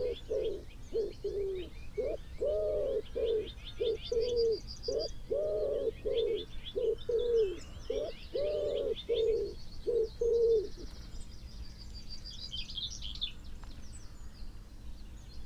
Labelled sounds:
Common Whitethroat (Curruca communis)
- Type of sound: song